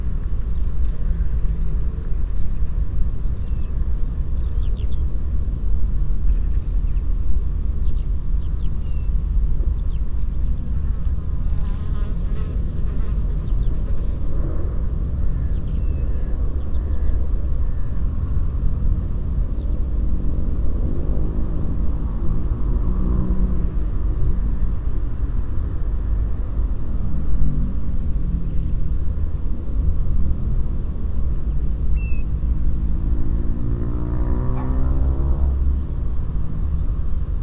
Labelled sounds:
European Golden Plover (Pluvialis apricaria)
- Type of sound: flight call
- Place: Luccombe Down (near Ventnor), Isle of Wight, England, United Kingdom
- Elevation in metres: 240
- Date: 2021-11-02 08:10